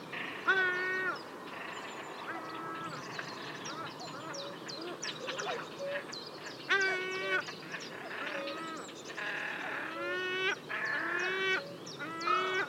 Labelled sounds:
Lesser Black-backed Gull (Larus fuscus)
- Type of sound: call
- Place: Great Britain (near Layer Breton), Essex, England, United Kingdom
- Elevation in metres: 20
- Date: 2022-04-29 08:00